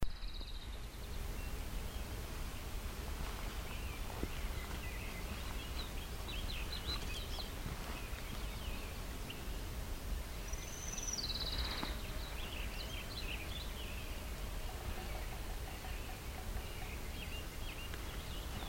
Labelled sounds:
Orange-crowned Warbler (Leiothlypis celata)
- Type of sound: song
- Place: Winona Lake GNP, Flathead County, Montana, United States
- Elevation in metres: 1100
- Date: 2016-06-18 15:04